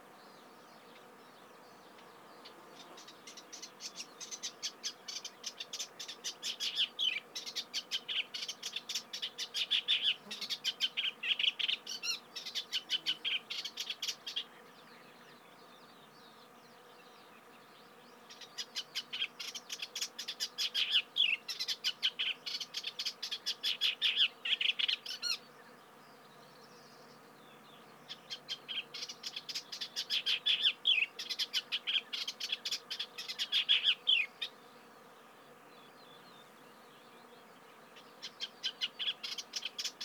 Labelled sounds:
Eastern Olivaceous Warbler (Iduna pallida)
- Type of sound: song
- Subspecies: elaeica
- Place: Bessaparski Hills, Pazardzhik, Bulgaria
- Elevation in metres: 380
- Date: 2022-05-14 09:20
- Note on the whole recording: Location is the same as for XC743584 but might be a different bird. Seen arriving (flying in). Visually not identified